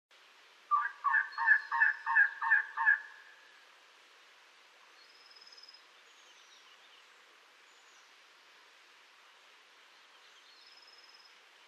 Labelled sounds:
Elegant Trogon (Trogon elegans)
- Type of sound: call, song
- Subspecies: canescens
- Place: South Fork Cave Creek Canyon, Chiricahua Mountains, Cochise County, Arizona, United States
- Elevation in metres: 1500
- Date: 2015-05-21 08:14